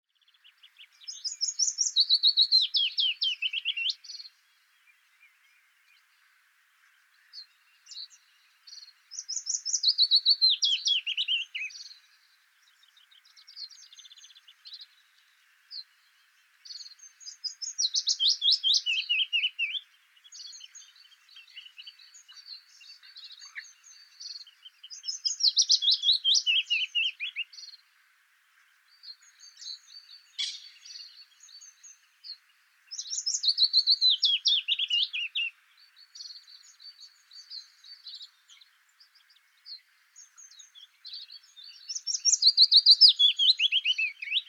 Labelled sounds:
Willow Warbler (Phylloscopus trochilus)
- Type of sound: song